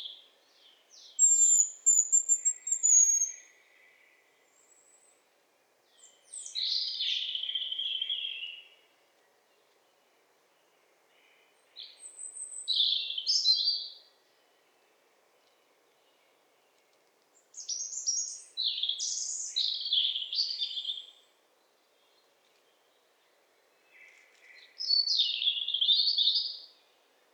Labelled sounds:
Hazel Grouse (Tetrastes bonasia)
- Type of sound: song